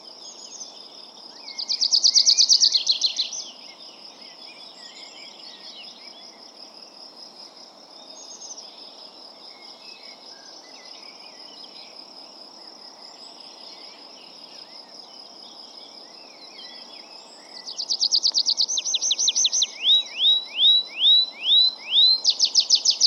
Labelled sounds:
Tree Pipit (Anthus trivialis)
- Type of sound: song